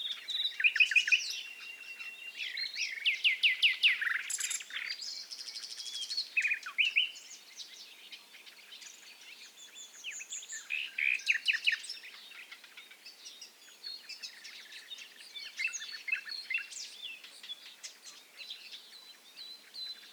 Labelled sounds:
Common Nightingale (Luscinia megarhynchos)
- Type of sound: song